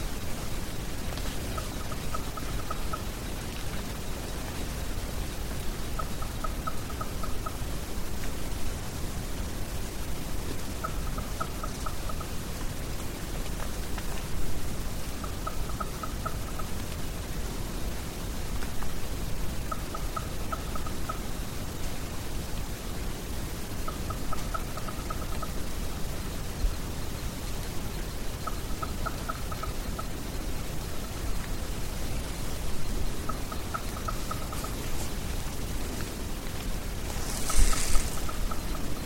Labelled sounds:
Flores Scops Owl (Otus alfredi)
- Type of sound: song